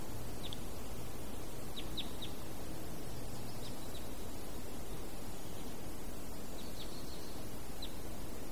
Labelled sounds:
Red Crossbill (Loxia curvirostra)
- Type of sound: call
- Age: adult
- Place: Loch Garten, Highland, Scotland, United Kingdom
- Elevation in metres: 240
- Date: 2021-05-23 18:30
- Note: Looking to confirm/deny ID of Scottish Crossbill which are known to be in the area where this was recorded